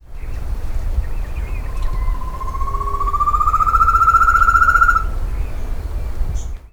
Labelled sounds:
Rufous-tailed Antthrush (Chamaeza ruficauda)
- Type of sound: song
- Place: Santo Antonio do Pinhal, São Paulo State, Brazil
- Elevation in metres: 1300
- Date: 2006-01-24 10:00